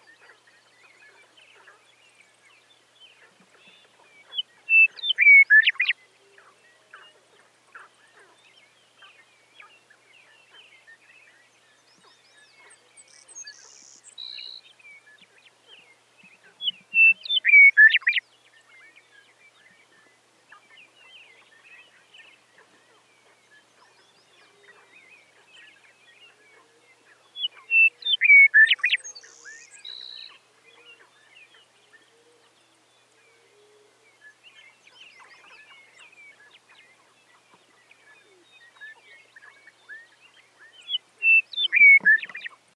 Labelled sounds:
Western Meadowlark (Sturnella neglecta)
- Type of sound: song